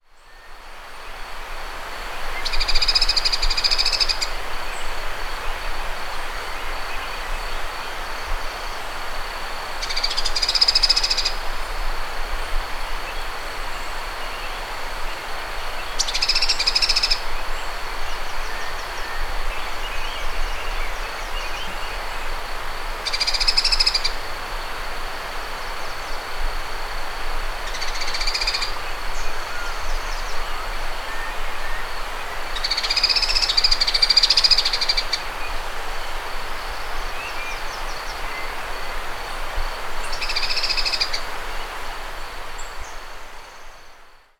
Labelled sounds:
Gold-ringed Tanager (Bangsia aureocincta)
- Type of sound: song
- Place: Las Tangaras, Colombia
- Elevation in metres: 1900